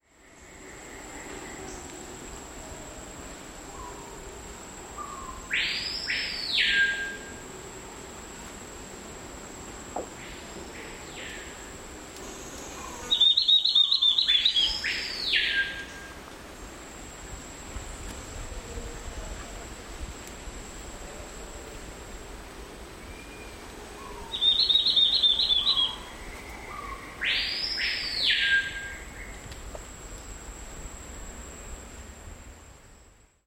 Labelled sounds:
Screaming Piha (Lipaugus vociferans)
- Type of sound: song
- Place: Rio Grande forest reserve, Bolívar, Venezuela
- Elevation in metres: 160
- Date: 2015-02-06 01:30